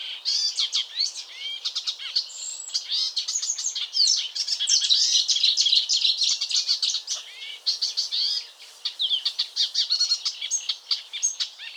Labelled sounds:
Western Olivaceous Warbler (Iduna opaca)
- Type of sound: song
- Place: charca de diego puertas, los palacios, sevilla, andalucía, Spain
- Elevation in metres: 10
- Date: 2018-05-04 21:30